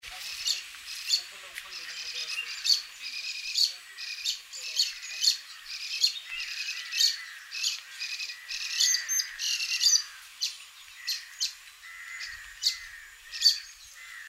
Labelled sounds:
Rufous Babbler (Argya subrufa)
- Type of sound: alarm call, call
- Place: Mhadei Wildlife Sanctuary (near Surla), North Goa, Goa, India
- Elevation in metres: 750
- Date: 2017-02-12 16:10